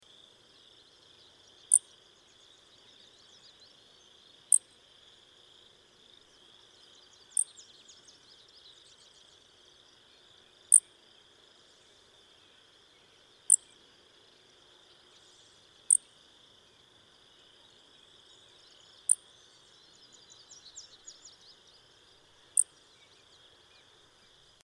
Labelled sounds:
Grasshopper Sparrow (Ammodramus savannarum)
- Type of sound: call
- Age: adult
- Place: Prairie Green, Kane County, Illinois, United States
- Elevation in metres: 220
- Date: 2021-07-18 06:46